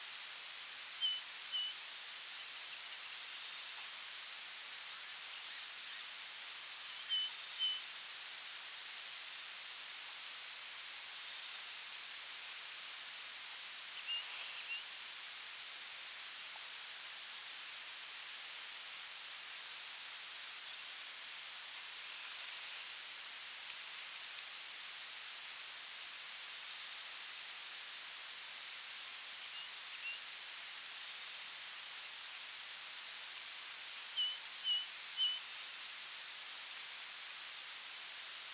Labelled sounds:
Ring Ouzel (Turdus torquatus)
- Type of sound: song
- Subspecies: torquatus
- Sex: male
- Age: adult
- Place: Ryedale District, North Yorkshire, England, United Kingdom
- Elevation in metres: 360
- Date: 2017-05-20 04:30
- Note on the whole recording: The Type 1 song sung by this bird appears in both plain and modulated form throughout the bird’s repertoire and has a Bransdale dialect look to it. The Type 2 song has an unusual structure that has an obvious lower pitch than normal for North York Moors Ring Ouzels and has a form similar to recording XC699226. Recording by Chris Tyas